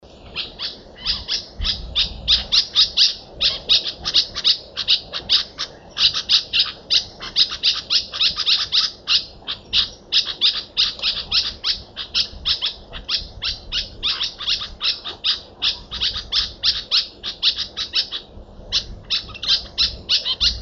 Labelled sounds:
Dark-capped Bulbul (Pycnonotus tricolor)
- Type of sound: call
- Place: South Luangwa National Park Home, Zambia
- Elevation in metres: 510
- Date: 2003-09-01 17:45
- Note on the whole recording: Pre-roost call